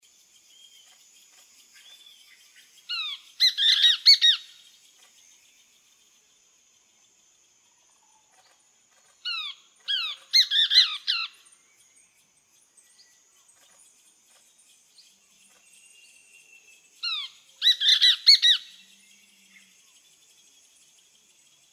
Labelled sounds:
Dusky-chested Flycatcher (Myiozetetes luteiventris)
- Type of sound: call, song
- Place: Carajás National Park - Parauapebas - Pará - Brasíl, Brazil
- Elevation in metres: 300
- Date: 2017-09-11 10:00